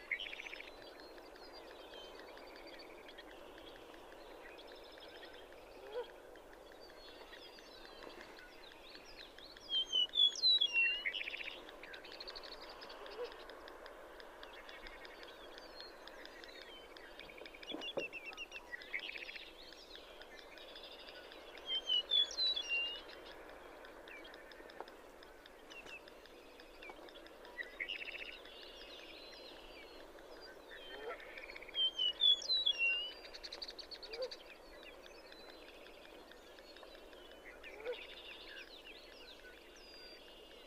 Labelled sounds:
Yellow Rail (Coturnicops noveboracensis)
- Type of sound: song